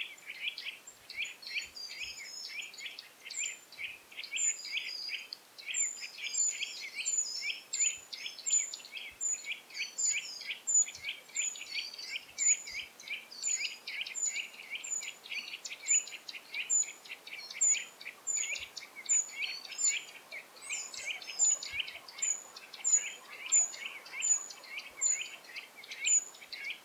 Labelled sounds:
Eurasian Nuthatch (Sitta europaea)